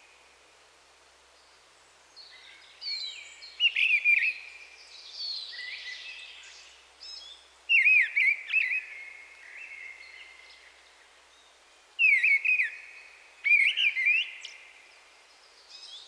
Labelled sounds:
Mistle Thrush (Turdus viscivorus)
- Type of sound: song